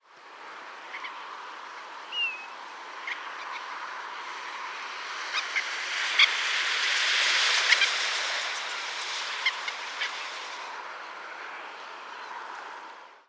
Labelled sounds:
Bar-tailed Godwit (Limosa lapponica)
- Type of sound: flight call
- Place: Dublin, Dublin City, County Dublin, Ireland
- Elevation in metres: 10
- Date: 2021-12-31 10:30
- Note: Small flock flying past at close range